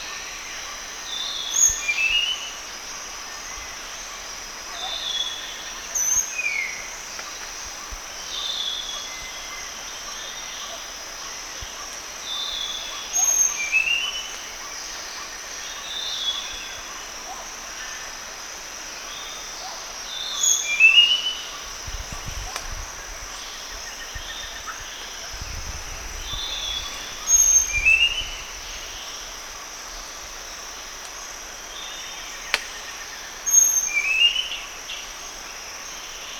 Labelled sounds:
Sunda Blue Flycatcher (Cyornis caerulatus)
- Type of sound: song
- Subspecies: caerulatus
- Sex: male
- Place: Borneo Rainforest Lodge, Danum Valley, Sabah, Borneo, Malaysia
- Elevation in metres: 150
- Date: 2010-07-20 07:00